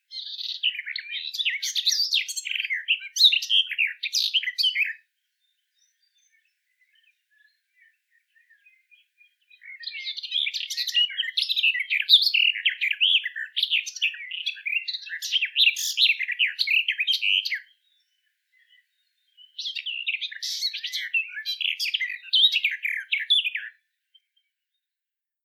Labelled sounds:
Garden Warbler (Sylvia borin)
- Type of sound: song